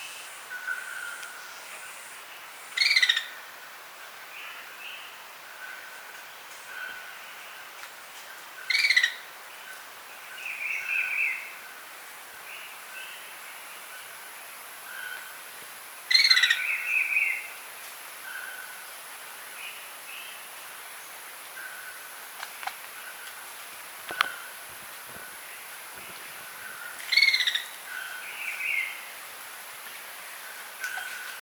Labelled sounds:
Eye-ringed Tody-Tyrant (Hemitriccus orbitatus)
- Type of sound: call